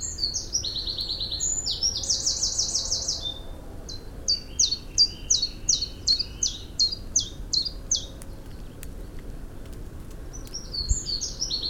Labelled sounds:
Common Chiffchaff (Phylloscopus collybita)
- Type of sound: song